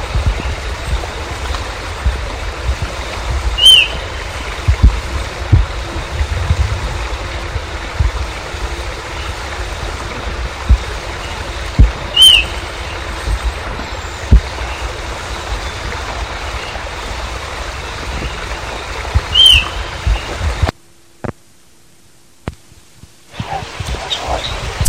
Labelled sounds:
Ochre-fronted Antpitta (Grallaricula ochraceifrons)
- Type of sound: song